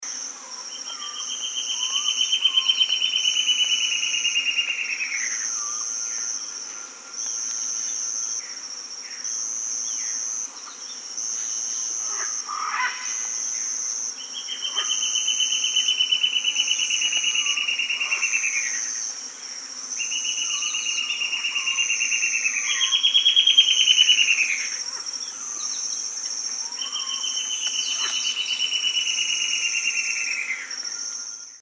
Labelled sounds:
White-browed Antbird (Myrmoborus leucophrys)
- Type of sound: song
- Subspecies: leucophrys
- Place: Serra dos Carajás. Águas Claras, Brazil
- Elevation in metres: 390
- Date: 2002-02-01 09:17